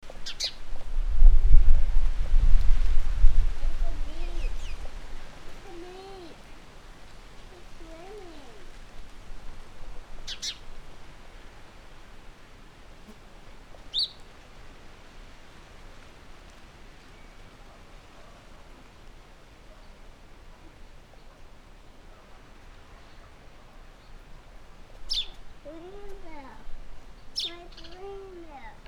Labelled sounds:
House Sparrow (Passer domesticus)
- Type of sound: call
- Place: Antsiranana Urban, Antsiranana Province, Madagascar
- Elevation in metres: 0
- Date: 2020-08-19 06:30